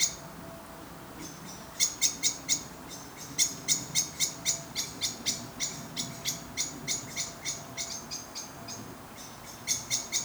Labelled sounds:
Common Blackbird (Turdus merula)
- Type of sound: call